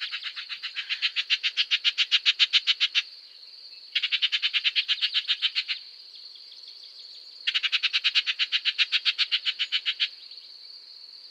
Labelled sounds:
Bullock's Oriole (Icterus bullockii)